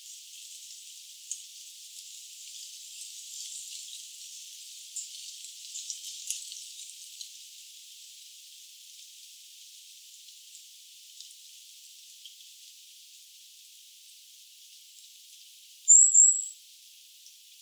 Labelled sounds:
Goldcrest (Regulus regulus)
- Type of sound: call